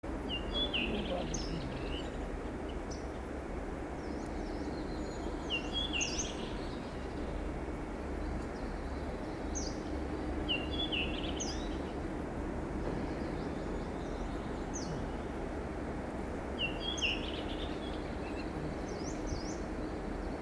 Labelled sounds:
Yellow-browed Warbler (Phylloscopus inornatus)
- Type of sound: song
- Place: Purovsky District, Yamalo-Nenets Autonomous Okrug, Russian Federation
- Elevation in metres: 60
- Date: 2018-06-06 02:00